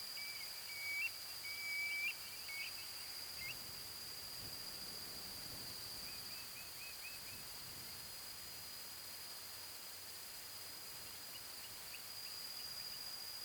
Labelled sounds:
Eurasian Stone-curlew (Burhinus oedicnemus)
- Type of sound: song